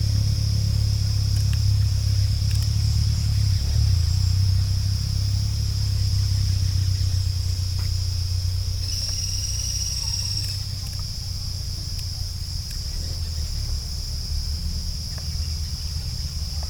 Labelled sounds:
Philippine Pygmy Woodpecker (Yungipicus maculatus)
- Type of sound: call